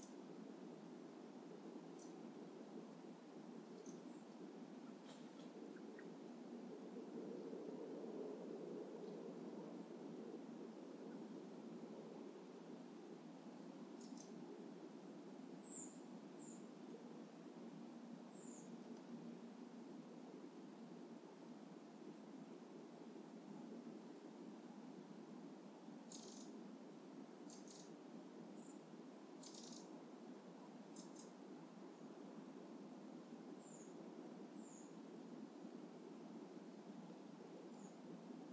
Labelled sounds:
Redwing (Turdus iliacus)
- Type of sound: call